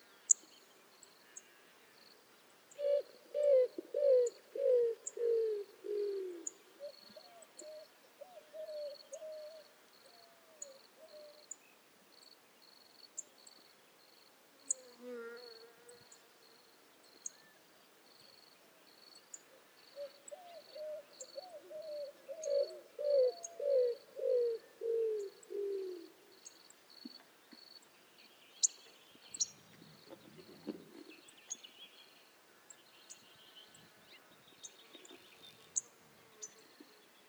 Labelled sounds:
Greater Roadrunner (Geococcyx californianus)
- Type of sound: song